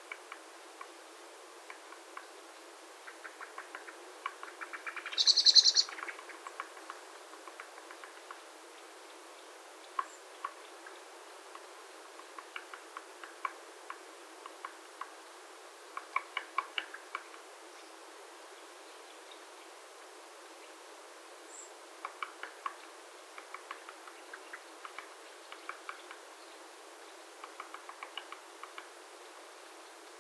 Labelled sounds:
Great Spotted Woodpecker (Dendrocopos major)